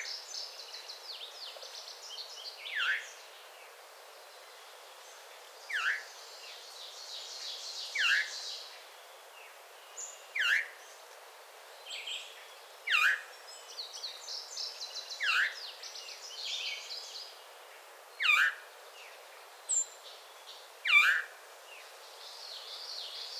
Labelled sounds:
Veery (Catharus fuscescens)